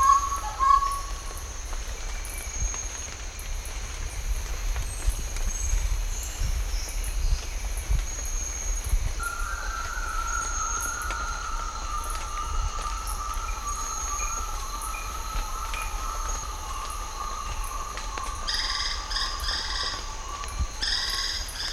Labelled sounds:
Rufous-fronted Wood Quail (Odontophorus erythrops)